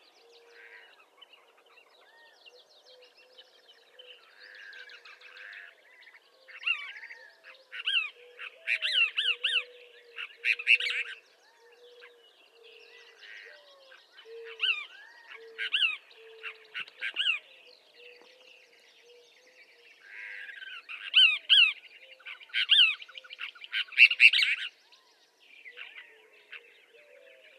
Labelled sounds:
Cassin's Kingbird (Tyrannus vociferans)
- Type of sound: dawn song